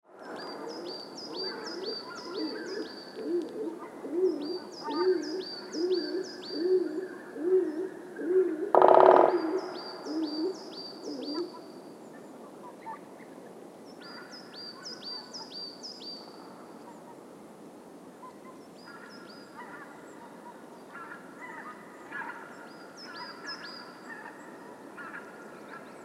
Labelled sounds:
Stock Dove (Columba oenas)
- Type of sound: call, song
- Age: adult
- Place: Gmina Augustów (near Augustów), Augustów County, Podlaskie Voivodeship, Poland
- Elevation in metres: 120
- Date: 2023-12-15 6:00